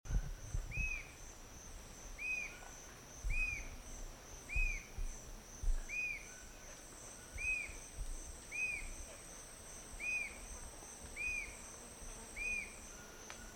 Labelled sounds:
Yellow-billed Jacamar (Galbula albirostris)
- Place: PNN Chiribiquete, cunaré- Amú, Colombia
- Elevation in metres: 350
- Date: 2001-01-02